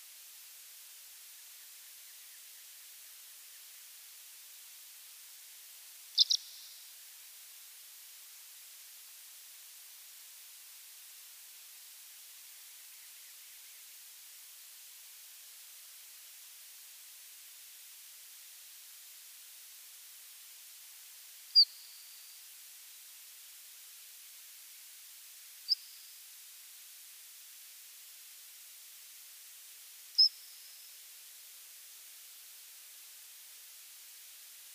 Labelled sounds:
Horned Lark (Eremophila alpestris)